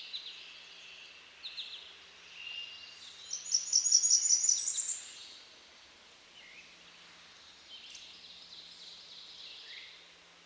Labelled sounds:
Blackburnian Warbler (Setophaga fusca)
- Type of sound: song